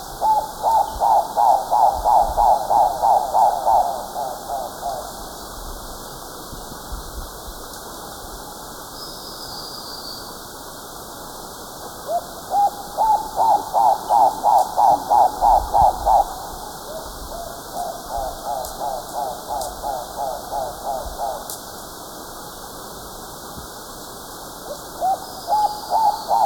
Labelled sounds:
Livingstone's Turaco (Tauraco livingstonii)
- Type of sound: song